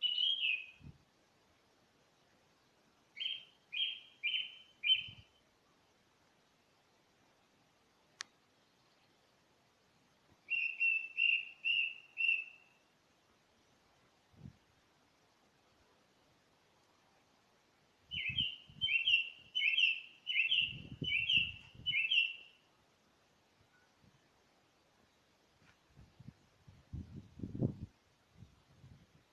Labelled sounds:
Song Thrush (Turdus philomelos)
- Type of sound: Song